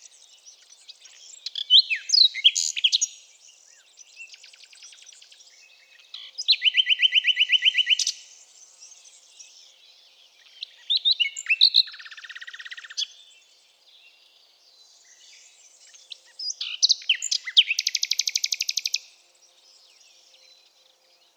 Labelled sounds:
Common Nightingale (Luscinia megarhynchos)
- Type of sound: song